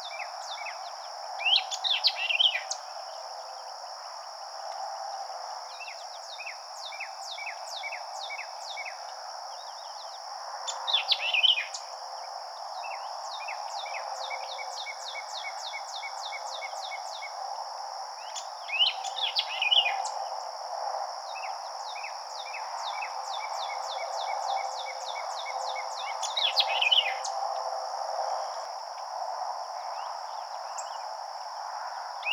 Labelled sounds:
White-eyed Vireo (Vireo griseus)
- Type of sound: song